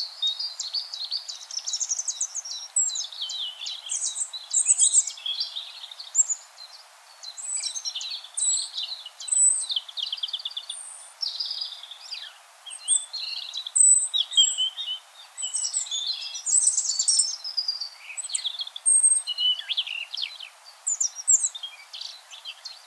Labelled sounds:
European Robin (Erithacus rubecula)